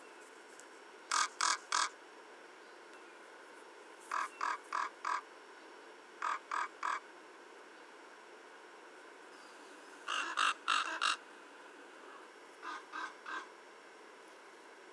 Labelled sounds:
Northern Raven (Corvus corax)
- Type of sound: call, flight call
- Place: Arrondissement de Corte (near Albertacce), Haute-Corse, Corsica, France
- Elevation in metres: 1100
- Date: 2024-04-12 11:00